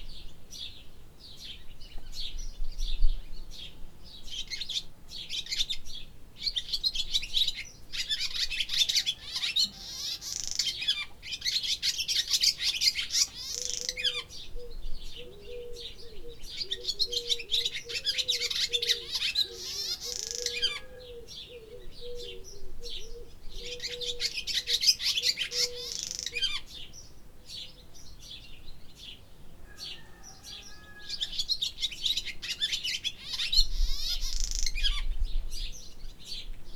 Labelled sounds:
Barn Swallow (Hirundo rustica)
- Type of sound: call